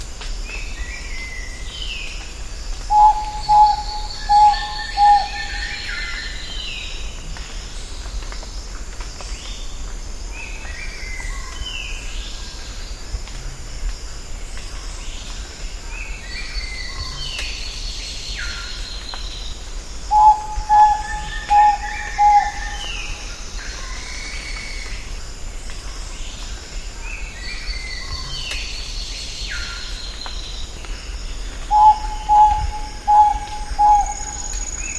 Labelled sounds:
Alta Floresta Antpitta (Hylopezus whittakeri)
- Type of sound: song
- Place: Serra Novo, Cristalino Jungle Lodge, Mato Grosso, Brazil
- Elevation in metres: 340
- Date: 2013-11-26 8:00